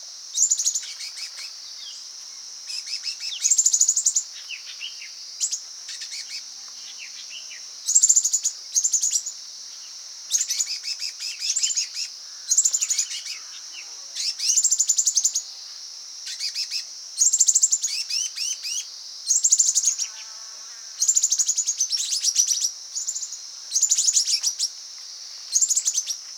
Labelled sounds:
Crimson Sunbird (Aethopyga siparaja)